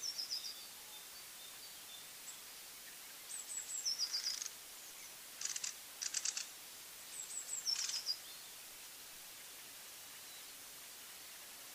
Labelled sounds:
Mistle Thrush (Turdus viscivorus)